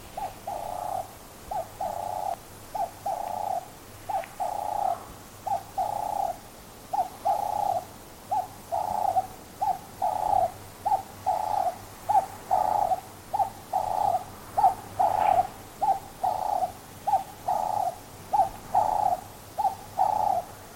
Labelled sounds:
Ring-necked Dove (Streptopelia capicola)
- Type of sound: call
- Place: Barkly East (near Rhodes), Drakensberg District, Eastern Cape, South Africa
- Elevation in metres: 1800
- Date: 2016-03-21 06:00
- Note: Bird heard calling in the dawn chorus from a tree